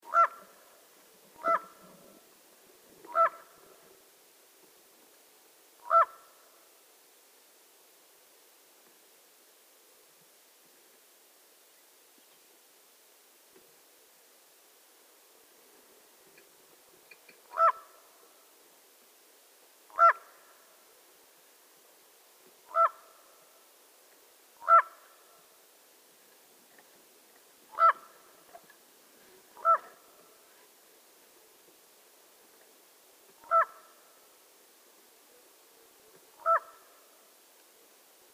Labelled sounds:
Northern Raven (Corvus corax)
- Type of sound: call
- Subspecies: clarionensis
- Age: adult
- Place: Jaraguay, Ensenada, Baja California, Mexico
- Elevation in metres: 700
- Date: 2021-04-19 08:01
- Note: single bird perched on top of a 10 m Idria; took off, flying by silently